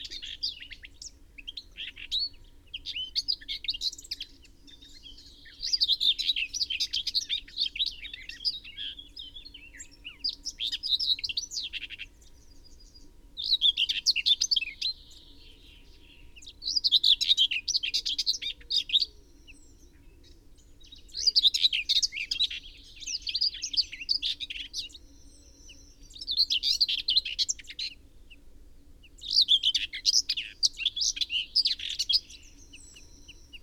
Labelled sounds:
Common Whitethroat (Curruca communis)
- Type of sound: song
- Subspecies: communis
- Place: Ryedale District, (near Helperthorpe), North Yorkshire, England, United Kingdom
- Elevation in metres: 80
- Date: 2019-06-28 06:45